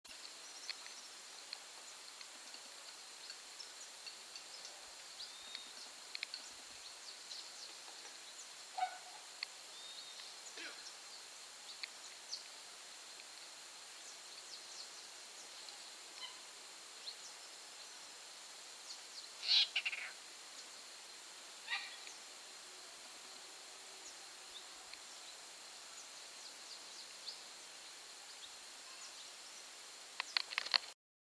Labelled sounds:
Squirrel Cuckoo (Piaya cayana)
- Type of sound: song
- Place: Belo Oriente, Minas Gerais, Brazil
- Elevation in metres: 260
- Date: 2014-03-12 14:00